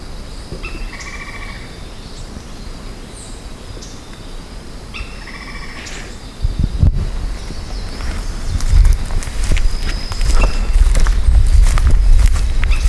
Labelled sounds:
Lineated Woodpecker (Dryocopus lineatus)
- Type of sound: call, drumming, song
- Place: Parque Provincial Cruce Caballero, Misiones, Argentina
- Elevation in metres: 650
- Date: 2019-03-24 07:30
- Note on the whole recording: Mis pasos en el suelo de la selva